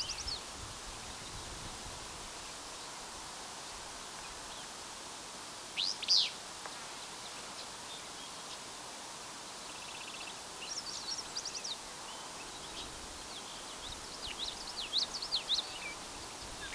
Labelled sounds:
Willow Flycatcher (Empidonax traillii)